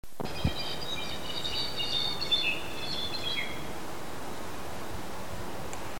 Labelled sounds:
Brown-backed Solitaire (Myadestes occidentalis)
- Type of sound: song
- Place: Cueva Grande, Sierra Madre Occidental, Chihuahua, Mexico
- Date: 2006-07-16
- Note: start missing